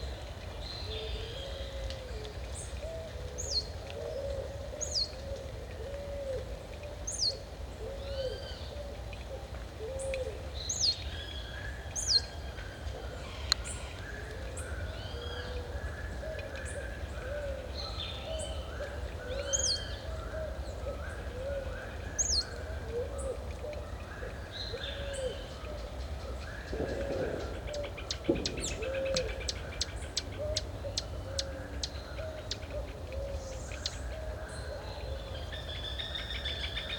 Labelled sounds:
Swallow-tailed Hummingbird (Eupetomena macroura)
- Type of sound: dawn song, song
- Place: Zoológico Municipal de Guarulhos, Guarulhos, São Paulo, Brazil
- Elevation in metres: 750
- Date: 2020-07-09 06:50